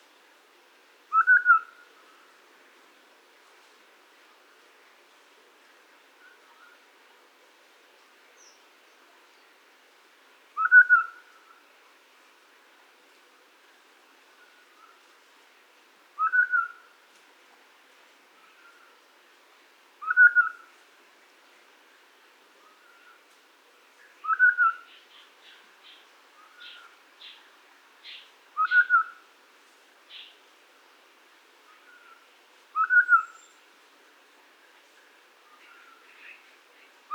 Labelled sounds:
Streak-breasted Scimitar Babbler (Pomatorhinus ruficollis)
- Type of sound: song